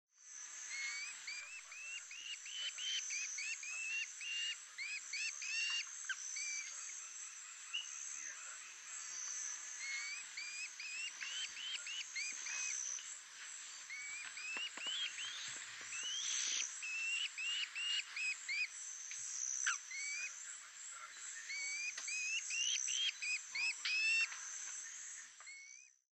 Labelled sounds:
Bronzy Jacamar (Galbula leucogastra)
- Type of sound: song
- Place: Flor de Inirida, Guainía, Colombia
- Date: 2021-11-19 16:30
- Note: Subsong of a juvenile bird